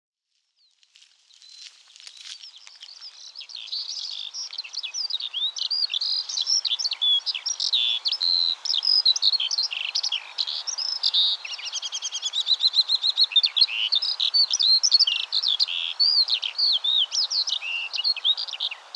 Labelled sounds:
Eurasian Skylark (Alauda arvensis)
- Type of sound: song
- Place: München (near Garching bei München), Oberbayern, Bayern, Germany
- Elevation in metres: 480
- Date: 2021-05-22 13:30